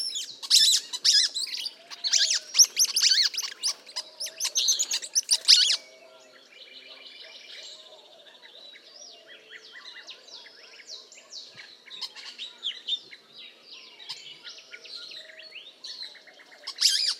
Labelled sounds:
Sulphur-bellied Flycatcher (Myiodynastes luteiventris)